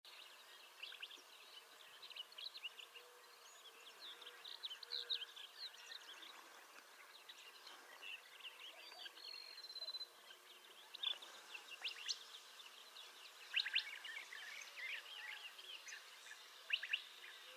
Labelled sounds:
Curve-billed Thrasher (Toxostoma curvirostre)
- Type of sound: call
- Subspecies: celsum
- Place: Rucker Canyon grasslands, Cochise County, Arizona, United States
- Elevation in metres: 1500
- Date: 2023-07-28 05:25
- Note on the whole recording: different territory across the road from no 1 at 1500m; Chiricahua celsum; interval shortened at 0:23, 0:53; interval shortened at 2:01